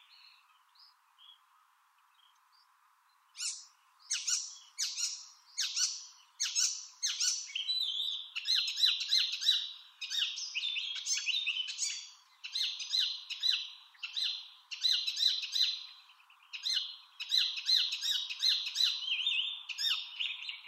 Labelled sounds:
Icterine Warbler (Hippolais icterina)
- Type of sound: song